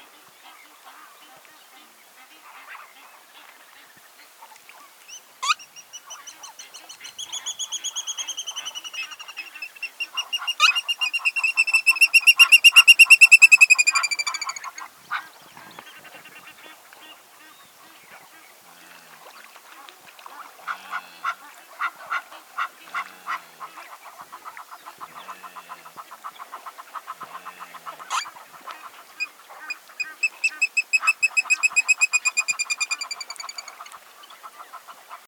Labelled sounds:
Water Thick-knee (Burhinus vermiculatus)
- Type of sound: call